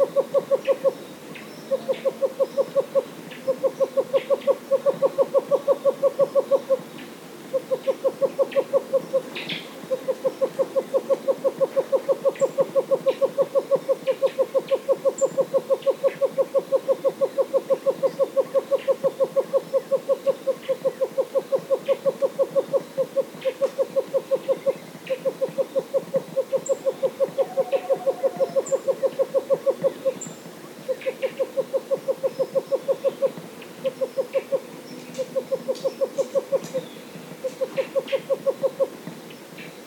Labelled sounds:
Western Screech Owl (Megascops kennicottii)